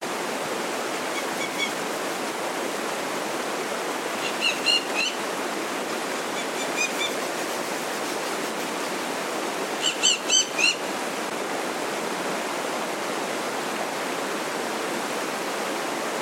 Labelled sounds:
Red-throated Parakeet (Psittacara rubritorquis)
- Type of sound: call
- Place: Río Achuapa 1100 m, Nueva Segovia, Nicaragua
- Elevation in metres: 1100
- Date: 2021-05-13 07:00
- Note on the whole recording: A couple ready to use a hole for their nest. Torrent sound of the river on the background. Recording not modified